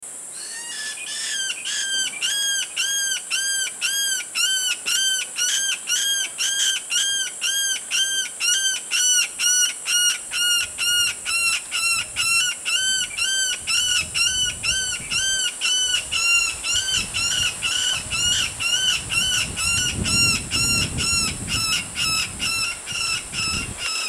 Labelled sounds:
Yellow-headed Caracara (Milvago chimachima)
- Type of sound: begging call
- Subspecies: cordata
- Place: Hato Pinero, Bosque Mataje, Cojedes, Venezuela
- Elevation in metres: 80
- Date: 2006-02-27 11:30
- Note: Juvenile bird perched on a branch with an adult perched close by